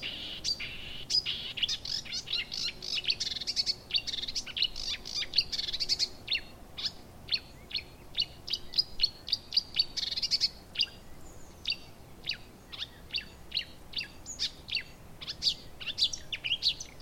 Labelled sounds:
Marsh Warbler (Acrocephalus palustris)